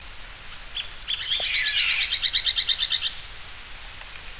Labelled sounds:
White-spotted Woodpecker (Veniliornis spilogaster)
- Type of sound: call
- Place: Algulhas Negras road, Rio de Janeiro, Brazil
- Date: 2004-07-31 07:45
- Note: ID certainty 100%. (Archiv. tape 328 side B track 17 seq. B)